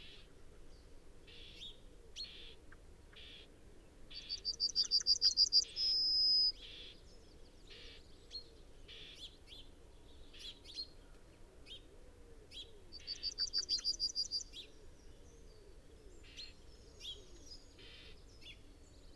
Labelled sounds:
Yellowhammer (Emberiza citrinella)
- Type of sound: song